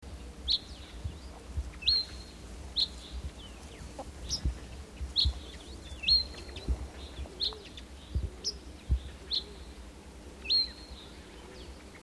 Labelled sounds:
Saxaul Sparrow (Passer ammodendri)
- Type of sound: song
- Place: Muslim Cemetery, Zheltorangghy (Zhelturanga), Ile Delta, Kazakhstan
- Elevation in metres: 350
- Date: 2007-05-11 10:00